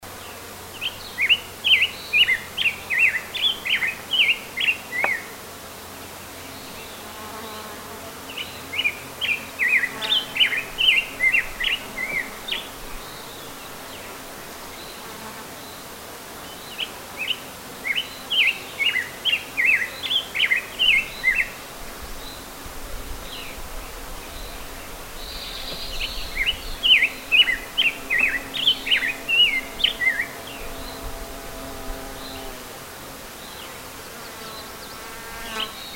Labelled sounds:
Black-headed Grosbeak (Pheucticus melanocephalus)
- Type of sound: song
- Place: Slate Creek Divide FR201, Maricopa County, Arizona, United States
- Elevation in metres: 1900
- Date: 2014-06-07 08:26